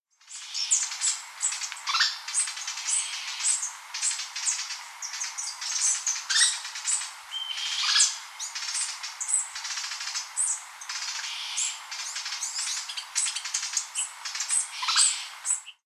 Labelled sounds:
Striped Treehunter (Thripadectes holostictus)
- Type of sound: call
- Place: Abra Patricia road, San Martín, Peru
- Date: 2007-12-30 11:15
- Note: ID certainty 100%. (Archiv. tape 523 side A track 203 seq. A)